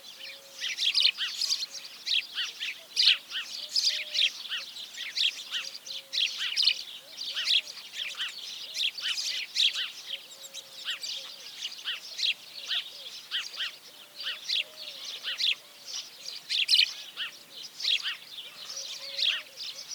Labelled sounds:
House Sparrow (Passer domesticus)